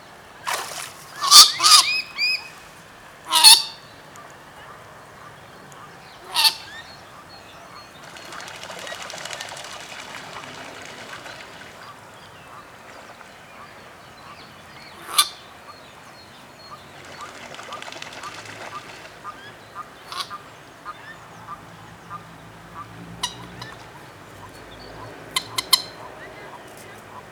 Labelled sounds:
Common Moorhen (Gallinula chloropus)
- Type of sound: alarm call
- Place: Les Etangs (near Ville-d'Avray), Hauts-de-Seine, Île-de-France, France
- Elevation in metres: 140
- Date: 2022-03-24 19:00